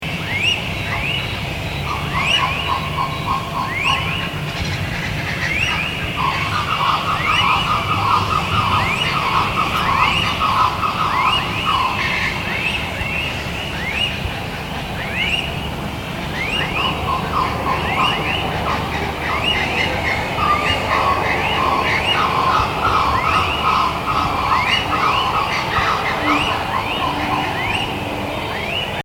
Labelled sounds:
Blue-winged Kookaburra (Dacelo leachii)
- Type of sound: dawn song
- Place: Pine Creek, Victoria Daly Region, Northern Territory, Australia
- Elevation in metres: 200
- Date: 2023-08-14 06:00